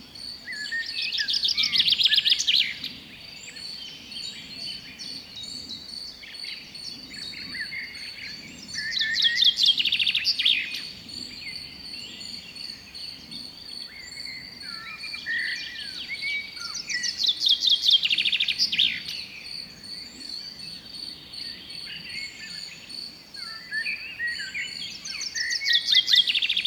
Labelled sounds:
Common Chaffinch (Fringilla coelebs)
- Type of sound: song